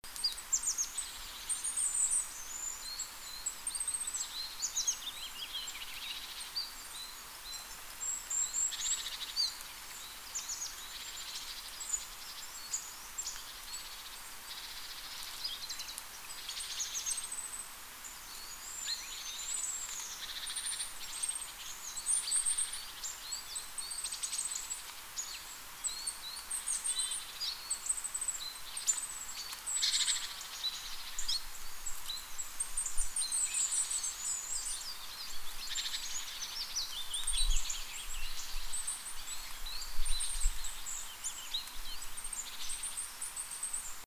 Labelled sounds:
Common Chiffchaff (Phylloscopus collybita)
- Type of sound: call, subsong
- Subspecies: abietinus
- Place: Jauniūnų seniūnija, Širvintos district municipality, Vilnius County, Lithuania
- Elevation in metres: 140
- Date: 2009-08-20 07:50
- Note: ssp. probable